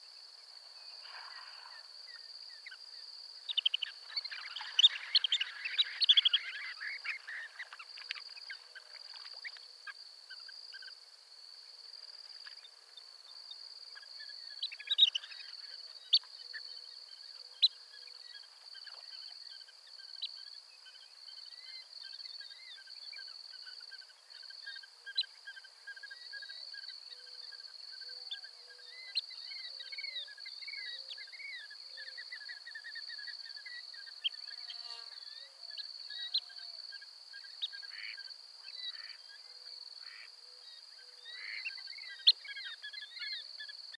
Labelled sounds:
Long-billed Dowitcher (Limnodromus scolopaceus)
- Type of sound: call